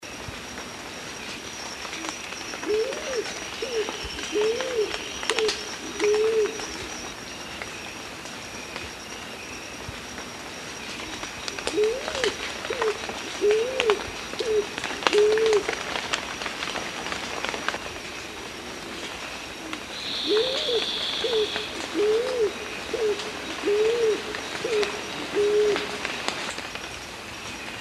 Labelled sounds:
Scaled Pigeon (Patagioenas speciosa)
- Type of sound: song
- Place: Estação Ecológica de Murici, Murici, Alagoas, Brazil
- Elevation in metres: 540
- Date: 2007-04-18 6:50